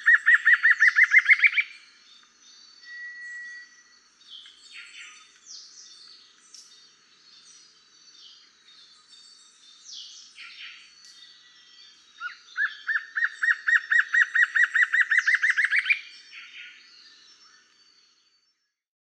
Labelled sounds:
Black-crested Antshrike (Sakesphorus canadensis)
- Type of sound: song